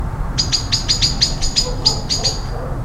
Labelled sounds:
Common Blackbird (Turdus merula)
- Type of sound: alarm call
- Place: Sainte-Foy-d'Aigrefeuille, Haute-Garonne, Occitanie, France
- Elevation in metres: 170
- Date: 2019-05-06 22:00